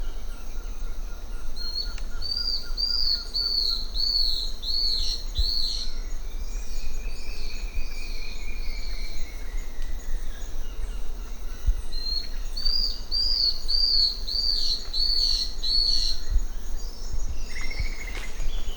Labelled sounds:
Scaled Antbird (Drymophila squamata)
- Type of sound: song
- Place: Macarani, Bahia, Brazil
- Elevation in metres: 400
- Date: 2016-09-29 16:00